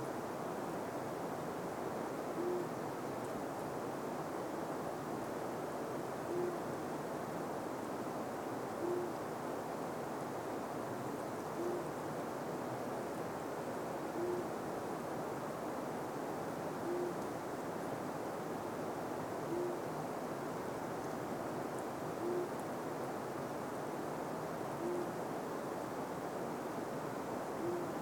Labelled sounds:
Long-eared Owl (Asio otus)
- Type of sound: song